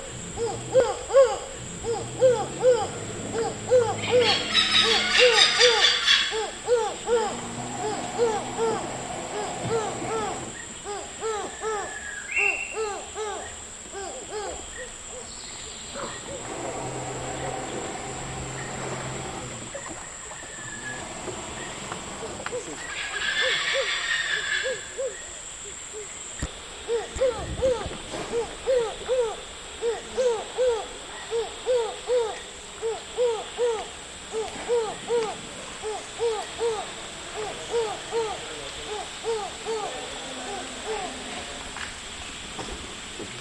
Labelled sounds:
White-crowned Hornbill (Berenicornis comatus)
- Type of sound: call
- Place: Lower Kinabatangan River, Sabah, Borneo, Malaysia
- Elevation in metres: 10
- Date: 2013-08-21 16:30
- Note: A group of six birds next to the river